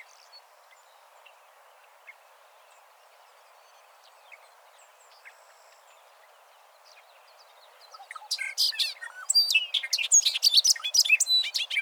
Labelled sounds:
Bobolink (Dolichonyx oryzivorus)
- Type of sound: song